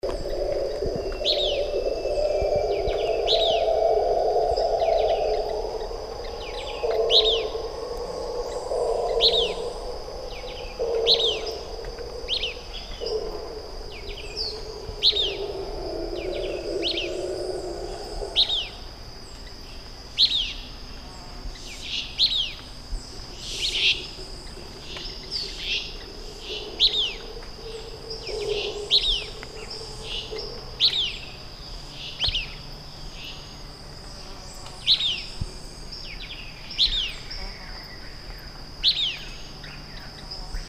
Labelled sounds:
Blackish Pewee (Contopus nigrescens)
- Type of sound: song
- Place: Parauapebas, Para, Brazil
- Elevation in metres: 650
- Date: 2012-04-10 08:30